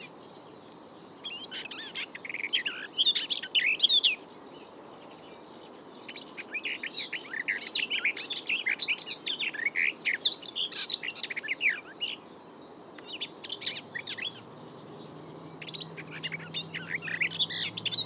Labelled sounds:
Garden Warbler (Sylvia borin)
- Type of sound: song